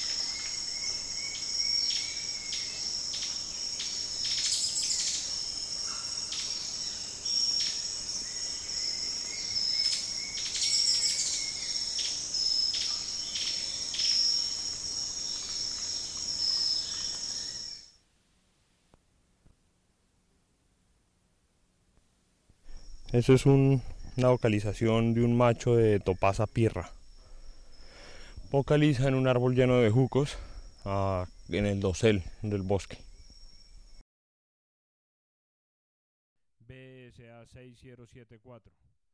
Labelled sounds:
Fiery Topaz (Topaza pyra)